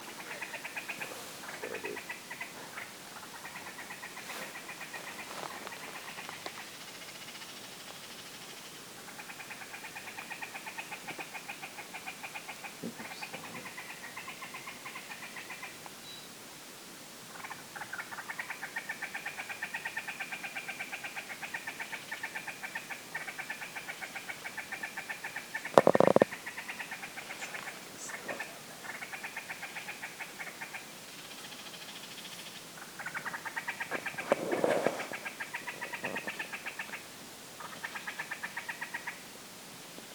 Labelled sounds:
Elegant Trogon (Trogon elegans)
- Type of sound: call
- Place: Arroyo La Aduana, Álamos, Sonora, Mexico
- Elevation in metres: 550
- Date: 2016-12-19 07:30
- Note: Amplified (22.7dB)